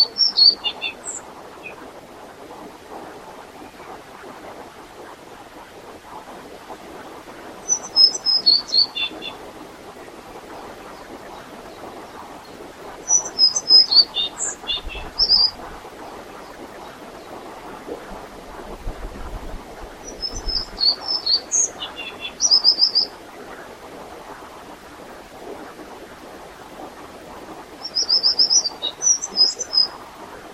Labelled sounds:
Semicollared Flycatcher (Ficedula semitorquata)
- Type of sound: song